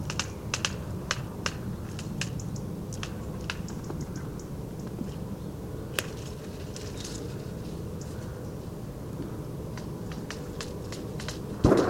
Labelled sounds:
Great Spotted Woodpecker (Dendrocopos major)
- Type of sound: drumming